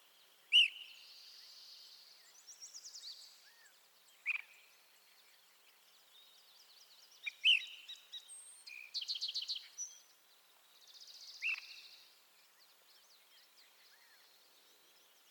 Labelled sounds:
Ash-throated Flycatcher (Myiarchus cinerascens)
- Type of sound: call